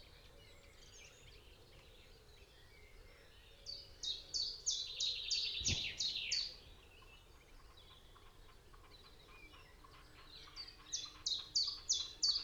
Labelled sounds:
Common Chiffchaff (Phylloscopus collybita)
- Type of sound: song